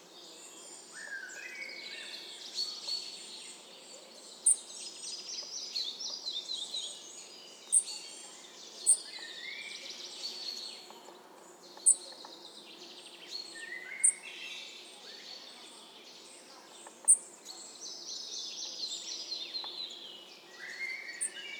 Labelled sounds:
European Robin (Erithacus rubecula)
- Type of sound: begging call